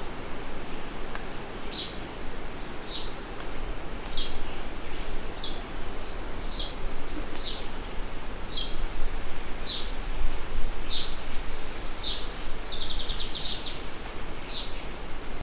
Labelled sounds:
Puerto Rican Tody (Todus mexicanus)
- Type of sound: song